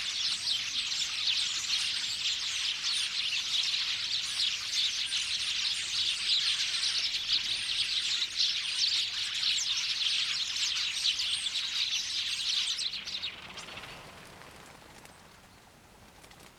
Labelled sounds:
Eurasian Tree Sparrow (Passer montanus)